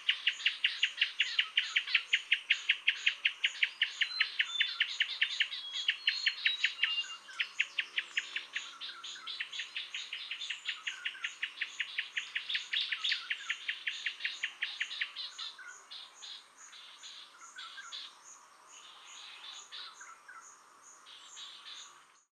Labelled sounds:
Yellow-breasted Apalis (Apalis flavida)
- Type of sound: song